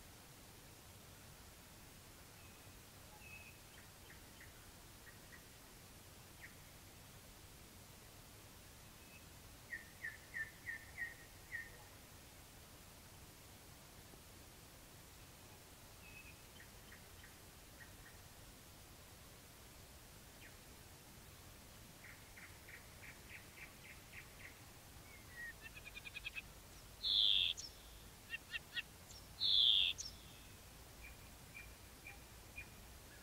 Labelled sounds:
Blyth's Reed Warbler (Acrocephalus dumetorum)